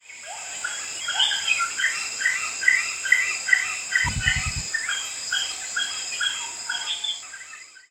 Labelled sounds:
Banded Woodpecker (Chrysophlegma miniaceum)
- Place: Sri Phang Nga National Park, Thailand
- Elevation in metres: 50
- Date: 2023-01-27 08:00